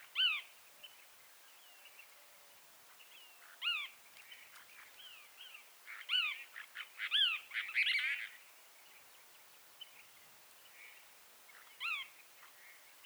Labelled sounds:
Cassin's Kingbird (Tyrannus vociferans)
- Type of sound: dawn song